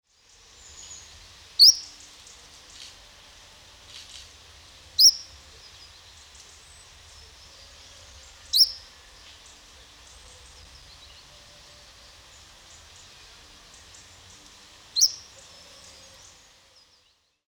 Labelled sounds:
Hume's Leaf Warbler (Phylloscopus humei)
- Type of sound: call
- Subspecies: humei
- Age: adult
- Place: Parc del Laberint d'Horta (near Barcelona), Barcelona, Catalunya, Spain
- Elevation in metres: 180
- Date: 2022-12-31 10:30